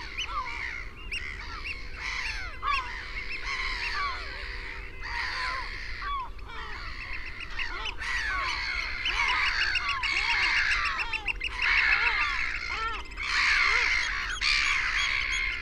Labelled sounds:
Eurasian Oystercatcher (Haematopus ostralegus)